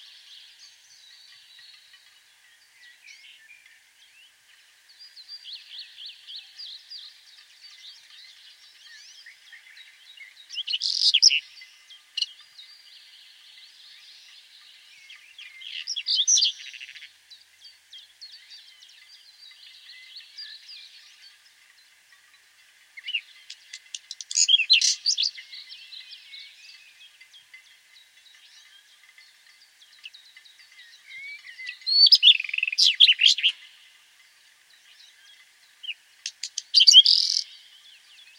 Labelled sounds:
Northern Wheatear (Oenanthe oenanthe)
- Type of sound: Song
- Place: GREIPSTAD, TROMSOE, Norway
- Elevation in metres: 75
- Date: 2012-06-02 07:00